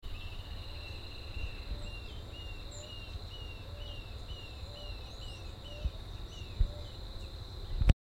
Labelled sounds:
Rufous-tailed Jacamar (Galbula ruficauda)
- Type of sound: call
- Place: Iporá, State of Goiás, Brazil
- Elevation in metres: 600
- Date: 2015-07-30 08:03
- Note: Recorded in the edge of Vereda at IF's School Farm, in the company of Ruan Henrique Silveira Martins